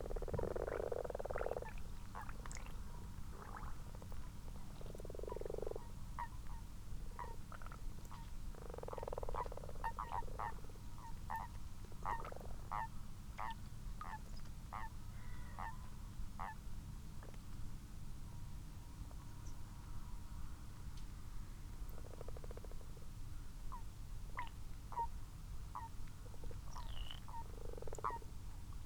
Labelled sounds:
Common Frog (Rana temporaria)
- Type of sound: advertisement call